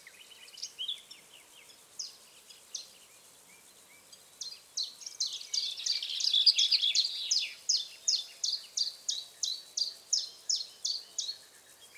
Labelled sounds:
Common Chiffchaff (Phylloscopus collybita)
- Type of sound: song